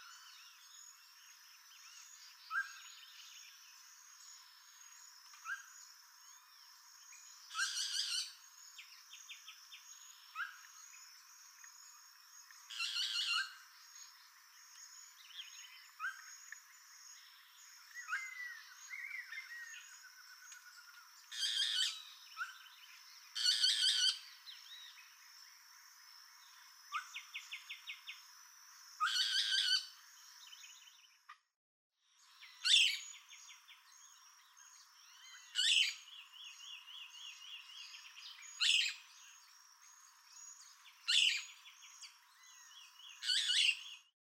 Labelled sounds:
Boat-billed Flycatcher (Megarynchus pitangua)
- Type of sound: song